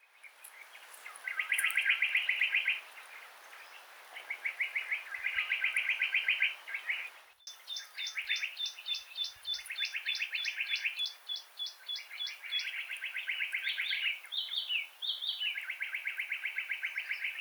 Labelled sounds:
Spot-breasted Parrotbill (Paradoxornis guttaticollis)
- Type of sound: song
- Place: Phou Sam Soum (NE slope), Xiangkhouang, Laos
- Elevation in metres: 1900
- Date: 2021-01-19 15:30
- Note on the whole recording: Not seen vocalising, but two birds (a presumed pair) seen shortly before and after in the same area